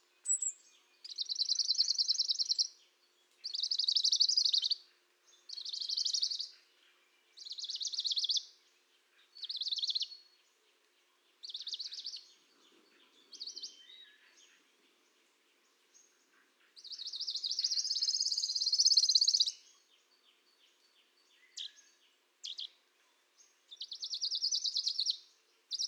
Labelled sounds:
Emei Leaf Warbler (Phylloscopus emeiensis)